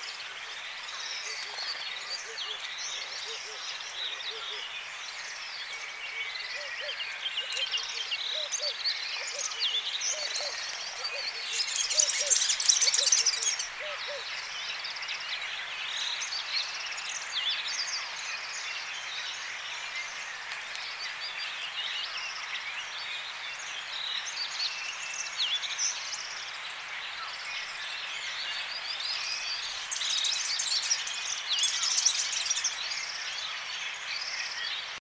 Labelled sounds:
Tacazze Sunbird (Nectarinia tacazze)
- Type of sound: song